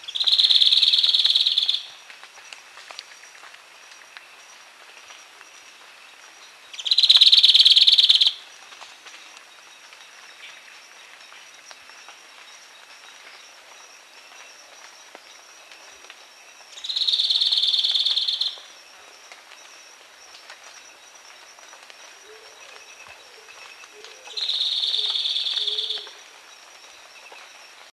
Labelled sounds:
Scalloped Antbird (Myrmoderus ruficauda)
- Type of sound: song